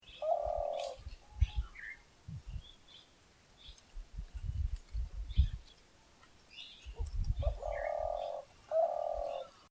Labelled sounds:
Spotted Dove (Spilopelia chinensis)
- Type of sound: call
- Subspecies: suratensis
- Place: Sinhgad Payatha (near Aatekar Vasti), Pune, Maharashtra, India
- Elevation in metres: 700
- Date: 2011-01-07 09:49